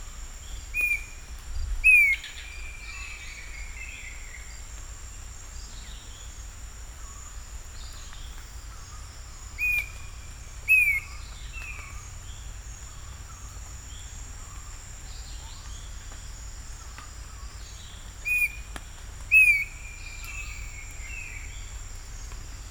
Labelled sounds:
Chestnut-backed Antbird (Poliocrania exsul)
- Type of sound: call, song
- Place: Pipeline Road, Soberania National Park, Panama
- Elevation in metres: 70
- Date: 2017-06-01 06:01
- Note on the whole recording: A pair that stayed within 1 to 3 m of one another as they sang and foraged. They were about 3 m and 5 m from me. The call at 0:23 also was from one of the antbirds